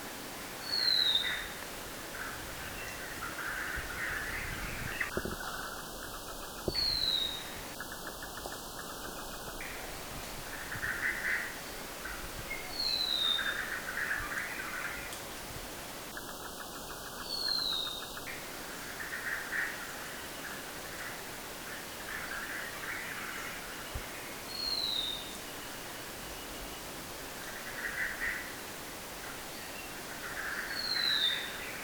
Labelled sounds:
Spot-throat (Modulatrix stictigula)
- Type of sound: call
- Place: Suni camp, Chita Forest, southern Udzungwa Scarp, Tanzania
- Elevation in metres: 1641
- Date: 2019-07-08 09:51